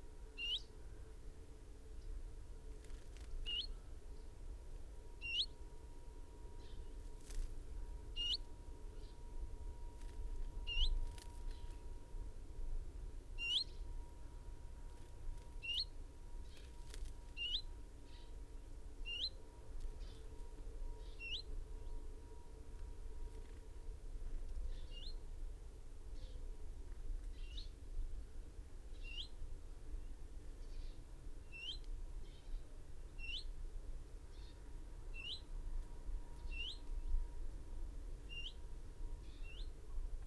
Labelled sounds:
Willow Warbler (Phylloscopus trochilus)
- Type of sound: call